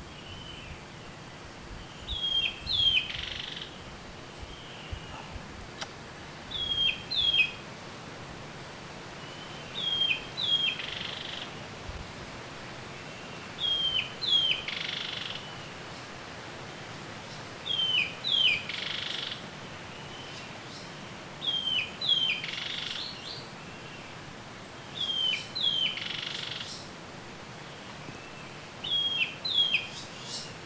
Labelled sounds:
Eastern Woodhaunter (Automolus subulatus)
- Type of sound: song